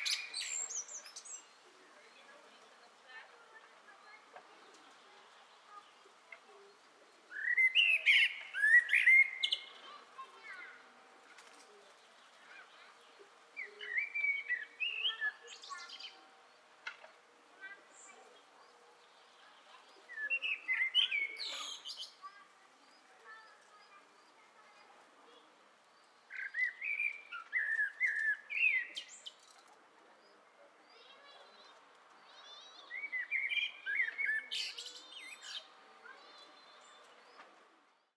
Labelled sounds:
Common Blackbird (Turdus merula)
- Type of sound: song